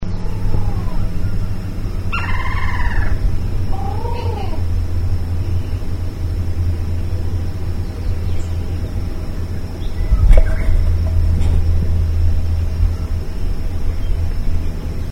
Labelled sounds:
Lineated Woodpecker (Dryocopus lineatus)
- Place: FARALLON DE MEDINA, Colombia
- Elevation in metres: 1700
- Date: 2009-09-15 08:00